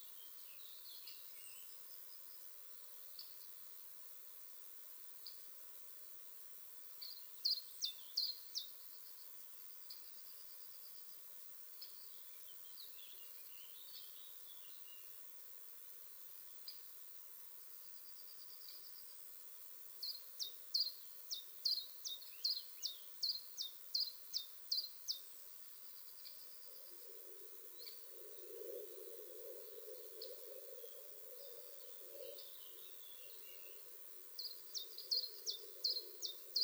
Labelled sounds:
Common Chiffchaff (Phylloscopus collybita)